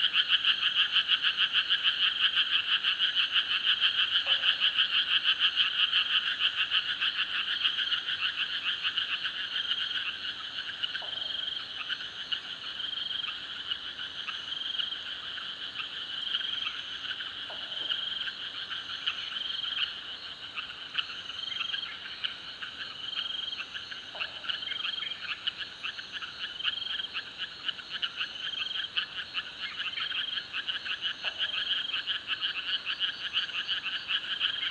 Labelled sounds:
Broad-palmed Frog (Litoria latopalmata)
- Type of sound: advertisement call